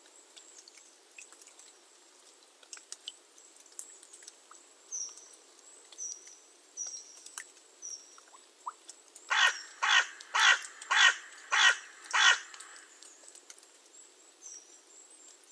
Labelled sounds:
Hooded Crow (Corvus cornix)
- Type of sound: call